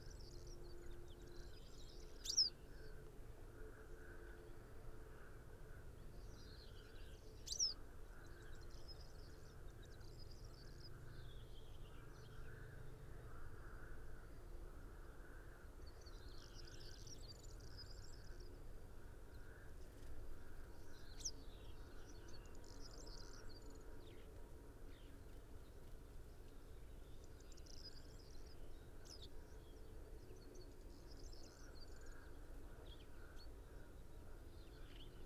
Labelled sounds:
Western Yellow Wagtail (Motacilla flava)
- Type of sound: call, flight call
- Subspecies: flavissima
- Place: Ryedale District, (near West Lutton), North Yorkshire, England, United Kingdom
- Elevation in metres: 90
- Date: 2010-07-24 06:47